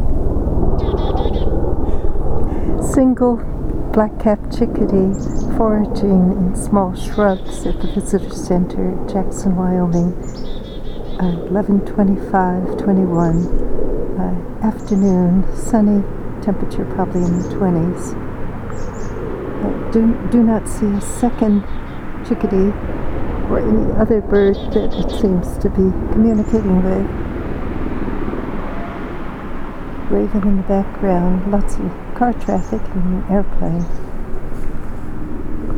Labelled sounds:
Black-capped Chickadee (Poecile atricapillus)